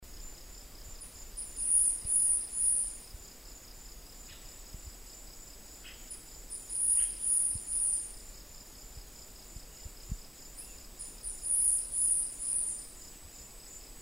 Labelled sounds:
Pectoral Sparrow (Arremon taciturnus)
- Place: Mitu.Vaupes, Colombia
- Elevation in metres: 300
- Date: 2010-12-13 7:50